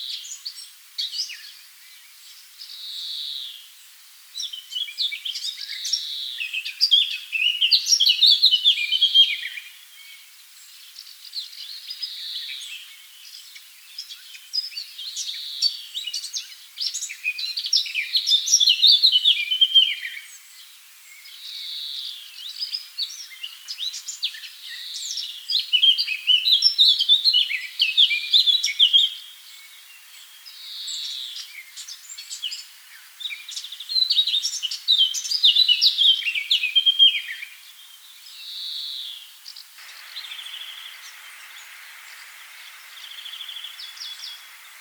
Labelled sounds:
Eurasian Blackcap (Sylvia atricapilla)
- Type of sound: song